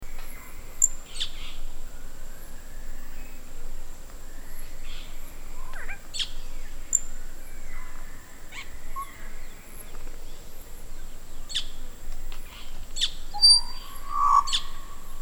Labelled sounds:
Brown-winged Starling (Aplonis grandis)
- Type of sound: call
- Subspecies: macrura
- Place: Isabel Island - 500m sw of Tiratonga village, Solomon Islands
- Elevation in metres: 550
- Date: 2015-09-23 06:43
- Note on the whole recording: Highest pitched calls on this track are the starling